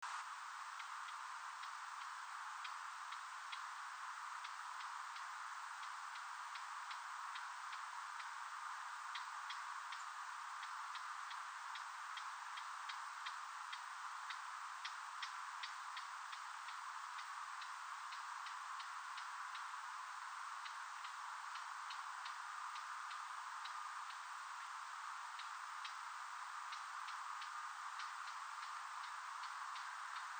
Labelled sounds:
Eurasian Blackcap (Sylvia atricapilla)
- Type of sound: call
- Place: Augsburg, Siebenbrunn-Süd north, Germany
- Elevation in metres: 500
- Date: 2016-09-11 08:00
- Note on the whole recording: in mixed forest - sound was trapped -- call at: 0:00-2:29